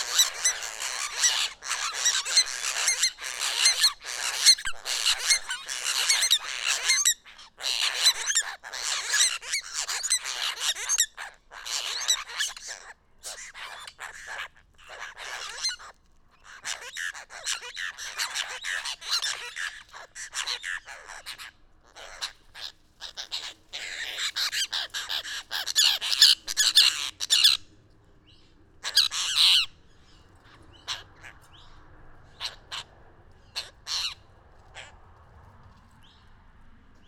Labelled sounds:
Apostlebird (Struthidea cinerea)
- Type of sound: call